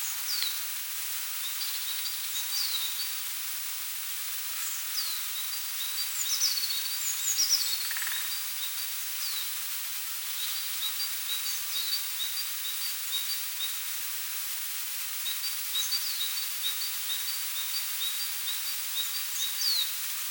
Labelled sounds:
Great Spotted Woodpecker (Dendrocopos major)
- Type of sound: drumming